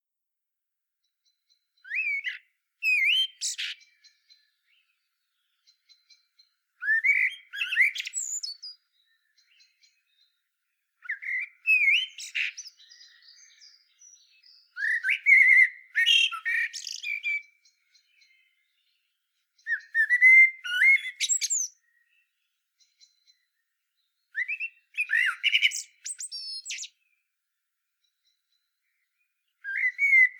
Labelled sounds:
Common Blackbird (Turdus merula)
- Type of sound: song
- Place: Essen-Werden, Ruhrgebiet, Nordrhein-Westfalen, Germany
- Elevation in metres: 90
- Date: 2016-03-06 06:13